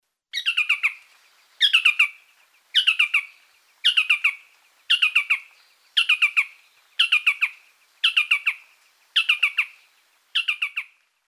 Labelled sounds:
Long-tailed Tapaculo (Scytalopus micropterus)
- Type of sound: call
- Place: Napo: 'Cabañas San Isidro', 1-2 km SW Cosanga, Ecuador
- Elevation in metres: 2050